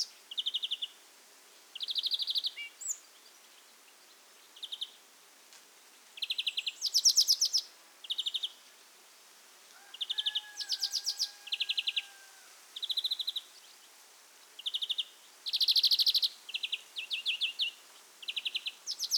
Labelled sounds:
European Greenfinch (Chloris chloris)
- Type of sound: song